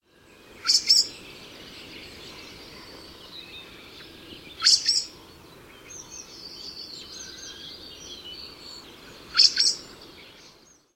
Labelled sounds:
Fieldfare (Turdus pilaris)
- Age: juvenile
- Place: Appuljärvi, Vehmaa, Vakka-Suomi, Finland
- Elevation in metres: 30
- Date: 2011-06-08 07:00